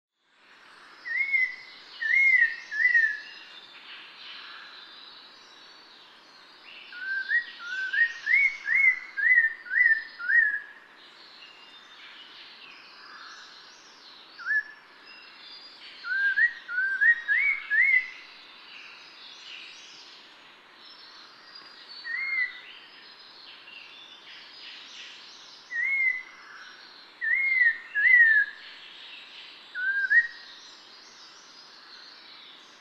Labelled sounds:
Chestnut-hooded Laughingthrush (Pterorhinus treacheri)